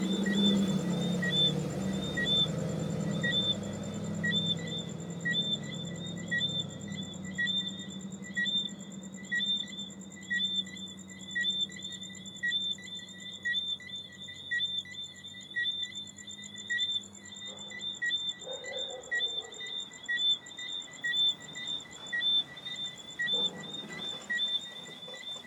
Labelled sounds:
Lesser Antillean Frog (Eleutherodactylus johnstonei)
- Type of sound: territorial call
- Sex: male
- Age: adult
- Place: Lesser Antilles, Bonaire, Kralendijk, Netherlands
- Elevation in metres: 10
- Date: 2022-11-24 19:38
- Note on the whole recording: In a garden, supposedly escaped from captivity in the Island of Bonaire